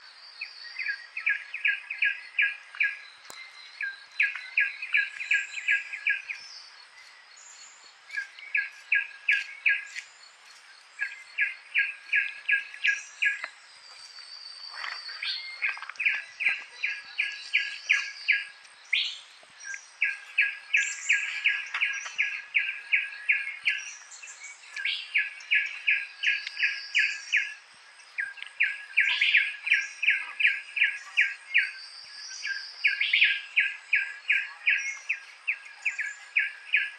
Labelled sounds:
Pin-striped Tit-Babbler (Mixornis gularis)
- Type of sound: call
- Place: Takua Pa, Phang-nga, Thailand
- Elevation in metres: 10
- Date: 2012-11-28 10:19